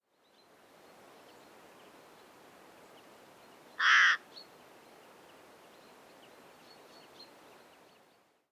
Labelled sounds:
Rook (Corvus frugilegus)
- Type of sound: flight call
- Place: Sääre, Saaremaa Parish, Saare County, Estonia
- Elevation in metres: 0
- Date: 2021-10-13 08:00